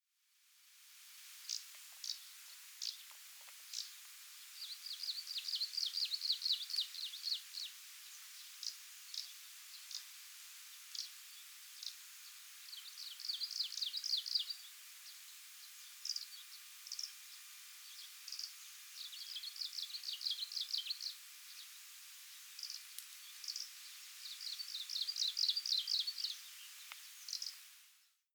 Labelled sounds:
Kamchatka Leaf Warbler (Phylloscopus examinandus)
- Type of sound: call, song
- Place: 'Prison Trees', Nanpu, Tangshan, Hebei Province, China
- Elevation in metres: 0
- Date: 2018-06-01 09:00
- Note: Calls and bursts of song from a migrant. Arctic (P. borealis) also calls during last third of recording